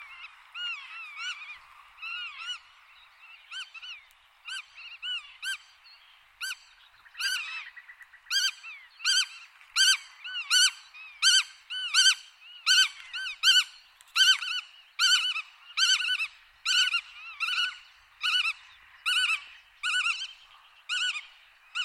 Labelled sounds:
Black-tailed Godwit (Limosa limosa)
- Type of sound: alarm call, flight call
- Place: Poland Bieżuń, Żuromin County, Masovian Voivodeship, Poland
- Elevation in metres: 110
- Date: 2013-06-18 12:30